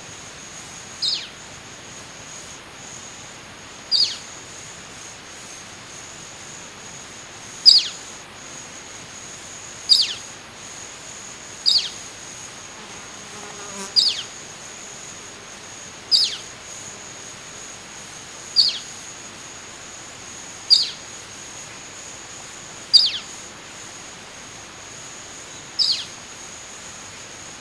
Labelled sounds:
Social Flycatcher (Myiozetetes similis)
- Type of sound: call